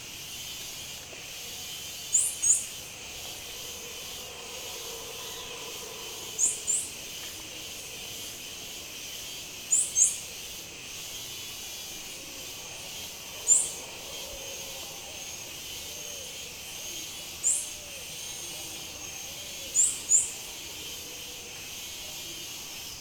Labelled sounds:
White-shouldered Tanager (Loriotus luctuosus)
- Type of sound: call
- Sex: male
- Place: Reserva Natural La Montaña del Ocaso, Quimbaya, Quindío, Colombia
- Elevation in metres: 1000
- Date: 2013-01-09 10:30
- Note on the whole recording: Grabado en interior de bosque, un macho en el dosel (15m) emitiendo llamados mientras forrajeaba